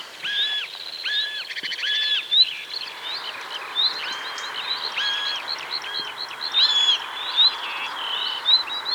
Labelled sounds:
Common Buzzard (Buteo buteo)
- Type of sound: call
- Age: juvenile
- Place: Moisson, Yvelines, Île-de-France, France
- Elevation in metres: 30
- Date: 2019-07-13 07:00